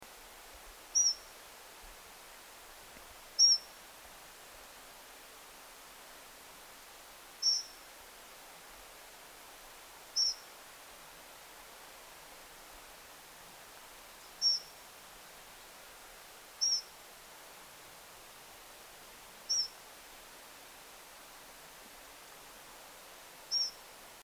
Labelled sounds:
Dunnock (Prunella modularis)
- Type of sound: call
- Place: São Facundo, Abrantes, Portugal
- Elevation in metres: 120
- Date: 2016-11-05 17:00